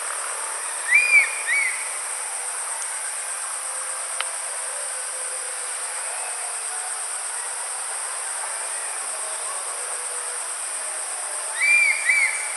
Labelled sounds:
Crested Serpent Eagle (Spilornis cheela)
- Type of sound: flight call
- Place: Cibodas Botanic Gardens, Java, Indonesia
- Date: 2019-07-27 10:44
- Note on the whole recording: A split second spliced out after 1:16 (call not affected)